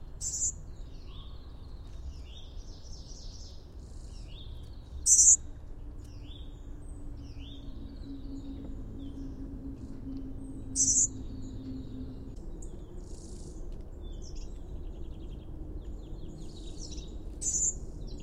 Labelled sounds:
Golden-browed Warbler (Basileuterus belli)
- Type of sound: call
- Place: Mex DF entrance Desierto de los Leones, Mexico
- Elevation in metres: 2900
- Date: 2016-02-21 09:00